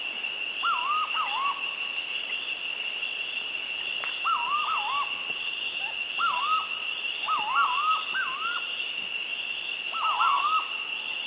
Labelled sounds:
Purple-throated Fruitcrow (Querula purpurata)
- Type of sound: song
- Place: Boven Suriname, Sipaliwini, Suriname
- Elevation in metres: 80
- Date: 2019-02-21 00:00